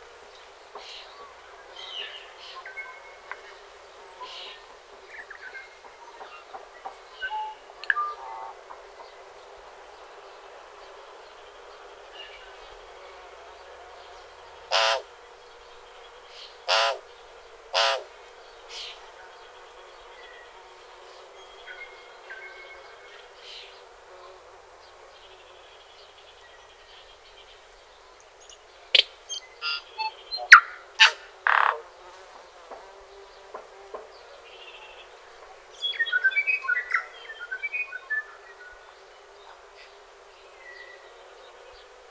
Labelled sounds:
Tui (Prosthemadera novaeseelandiae)
- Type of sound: song